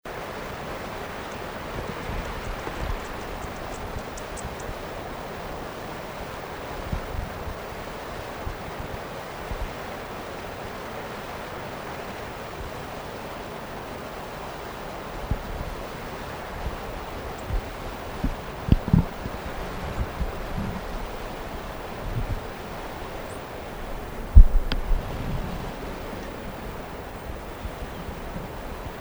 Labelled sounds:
Scarlet-bellied Mountain Tanager (Anisognathus igniventris)
- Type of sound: call, song
- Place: 15 km W Tufiño, Carchi, Ecuador
- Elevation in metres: 4000
- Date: 1997-08-03 08:50
- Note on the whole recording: Natural song and calls from elfin forest/paramo interface. Last song is best quality